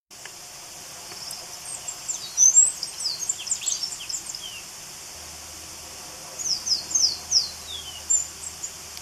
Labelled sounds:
Forest Canary (Crithagra scotops)
- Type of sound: call, song
- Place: Port Alfred, Western District, Eastern Cape, South Africa
- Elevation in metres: 0
- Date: 2014-06-24 11:53
- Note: Two recordings edited into one, song first, then call